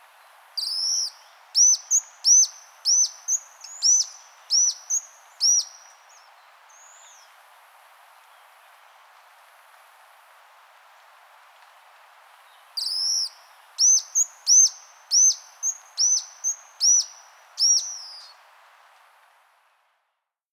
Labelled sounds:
Slaty-backed Chat-Tyrant (Ochthoeca cinnamomeiventris)
- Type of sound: call
- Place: Guacamayos Ridge, Napo, Ecuador
- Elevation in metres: 2200
- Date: 2017-10-16 09:00